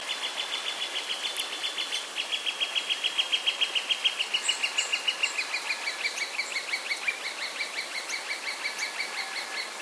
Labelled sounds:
Planalto Woodcreeper (Dendrocolaptes platyrostris)
- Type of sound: song
- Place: Nova Veneza, Santa Catarina state, Brazil
- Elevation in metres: 80
- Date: 2012-10-02 11:00